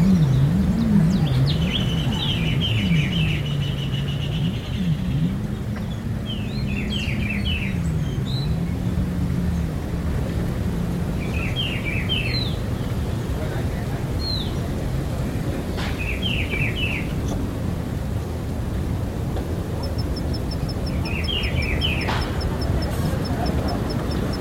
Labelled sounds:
Rufous-browed Peppershrike (Cyclarhis gujanensis)
- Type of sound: song